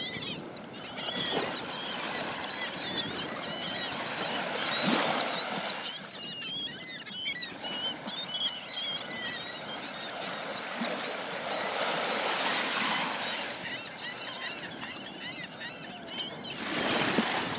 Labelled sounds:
Laughing Gull (Leucophaeus atricilla)
- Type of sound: call